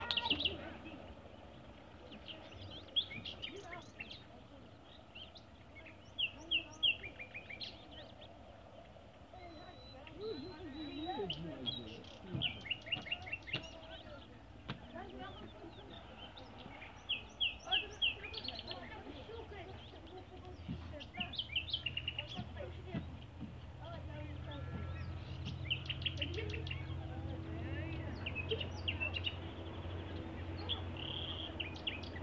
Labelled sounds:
Common Nightingale (Luscinia megarhynchos)
- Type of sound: song
- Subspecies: megarhynchos
- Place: Bouguargouh, Settat Province, Casablanca-Settat, Morocco
- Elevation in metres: 480
- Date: 2021-03-17 09:45